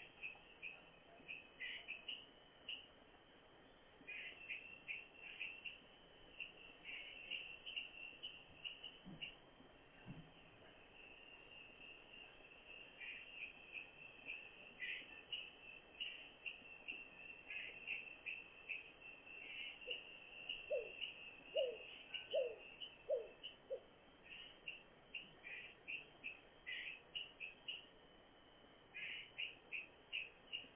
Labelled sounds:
Mottled Owl (Strix virgata)
- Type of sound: song